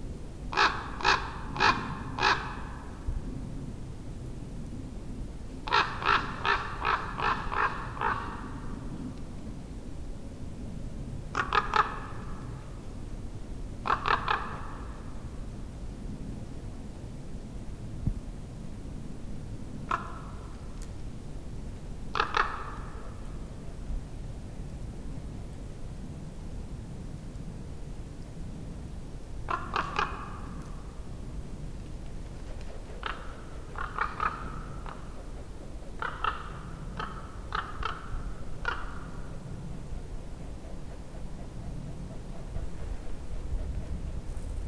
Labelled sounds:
Northern Raven (Corvus corax)